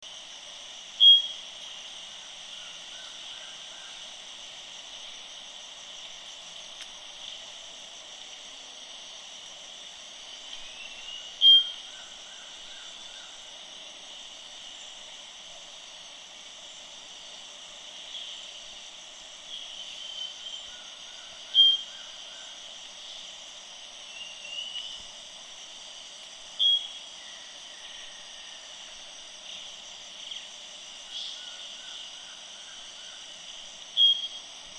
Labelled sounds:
Fiery-capped Manakin (Machaeropterus pyrocephalus)
- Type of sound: song
- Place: Rio Branco, Parque Zoobotânico da Universidade Federal do Acre, Brazil
- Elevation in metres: 160
- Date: 2017-06-29 08:30
- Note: FCF02160 - Fonoteca Casa da Floresta